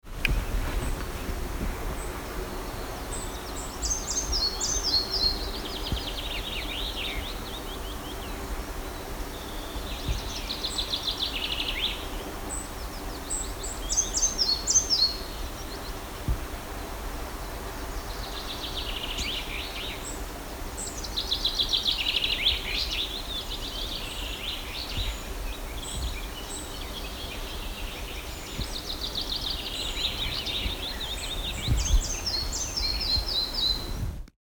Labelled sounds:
Red-breasted Flycatcher (Ficedula parva)
- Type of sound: aberrant, song
- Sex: male
- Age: juvenile
- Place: Storjungfrun, Söderhamn, Gävleborgs län, Sweden
- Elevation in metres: 0
- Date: 2019-06-08 12:16
- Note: Young male singing short phrases